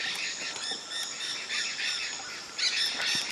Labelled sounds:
Dusky-headed Parakeet (Aratinga weddellii)
- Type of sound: flight call
- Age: adult
- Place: Ponte dos incapazes, Porto Velho, Rondônia, Brazil
- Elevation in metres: 90
- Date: 2023-08-05 8:40
- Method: in the hand